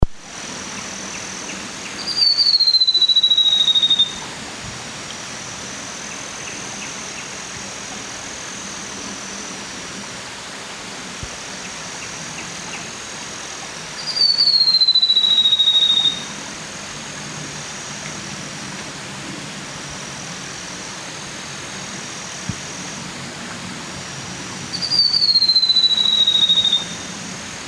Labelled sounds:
Grey-throated Babbler (Stachyris nigriceps)
- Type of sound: call
- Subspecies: davisoni
- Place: The Gap, Selangor, Malaysia
- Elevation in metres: 900
- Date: 2012-12-24 07:00